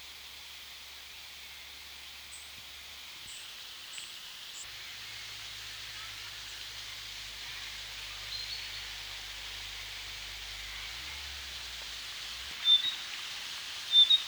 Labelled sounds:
Red-breasted Flycatcher (Ficedula parva)